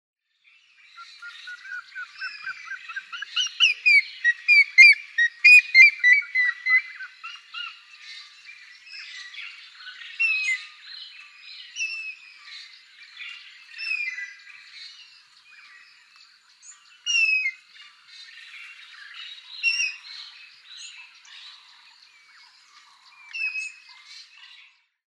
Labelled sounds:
African Grey Hornbill (Lophoceros nasutus)
- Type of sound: call
- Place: Punda Maria area, Kruger National Park, Limpopo, South Africa
- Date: 2013-02-06 16:00